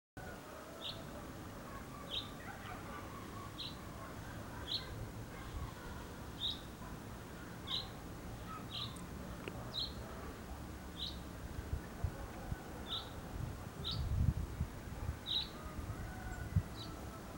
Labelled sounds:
Common Chaffinch (Fringilla coelebs)
- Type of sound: call
- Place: Drăgășani, Municipiul Drăgășani, Județul Vâlcea, Romania
- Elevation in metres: 160
- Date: 2015-02-27 14:00